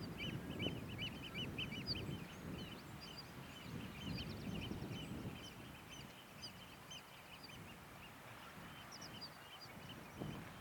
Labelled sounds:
Northern Wheatear (Oenanthe oenanthe)
- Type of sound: alarm call